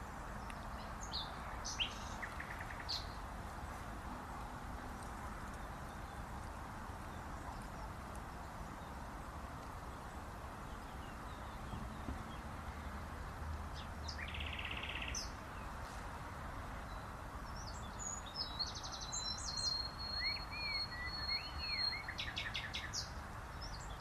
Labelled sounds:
Common Nightingale (Luscinia megarhynchos)
- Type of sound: song